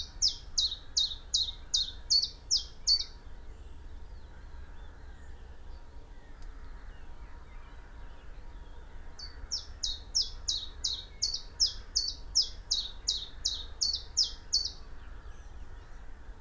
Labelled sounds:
Carrion Crow (Corvus corone)